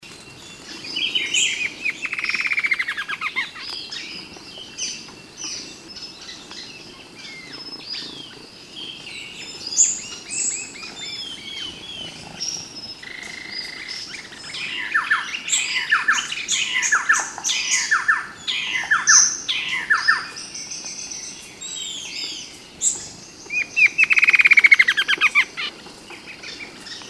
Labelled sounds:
Rufous-margined Antwren (Herpsilochmus rufimarginatus)
- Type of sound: song
- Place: Boa Nova, BA - wet forest, Brazil
- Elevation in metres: 825
- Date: 2002-07-24 07:20